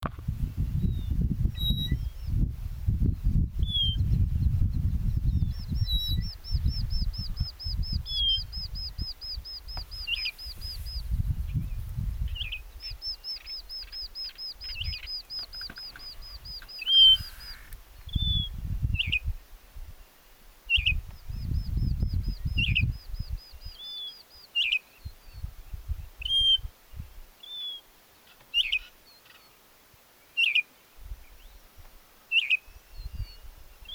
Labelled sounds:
Eastern Clapper Lark (Mirafra fasciolata)
- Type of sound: call
- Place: Praalhoek gravel rd, Jagersfontein rd, Bloemfontein, Free State, South Africa
- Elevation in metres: 1300
- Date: 2019-01-05 06:30